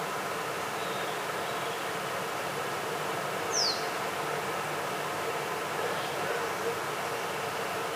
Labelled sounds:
Common Reed Bunting (Emberiza schoeniclus)
- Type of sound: nocturnal flight call
- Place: Montpellier, Hérault, Occitanie, France
- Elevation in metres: 40
- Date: 2023-11-07 02:53